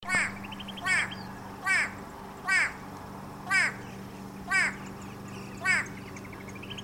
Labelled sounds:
White-bellied Go-away-bird (Crinifer leucogaster)
- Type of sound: call
- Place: Maanzoni, Machakos, Kenya
- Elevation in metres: 1700
- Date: 2015-06-21 15:00